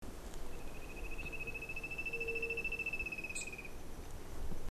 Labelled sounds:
Spot-backed Antshrike (Hypoedaleus guttatus)
- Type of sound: song
- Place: Arroyo Piraí Miní, Eldorado, Misiones, Argentina
- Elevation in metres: 200
- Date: 2012-07-31
- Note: song, before playback